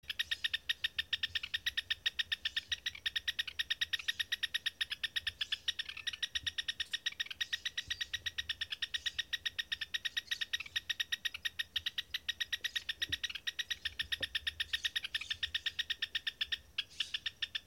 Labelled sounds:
Great Xenops (Megaxenops parnaguae)
- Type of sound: alarm call
- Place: Poções, Bahia, Brazil
- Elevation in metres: 850
- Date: 2017-07-06 03:30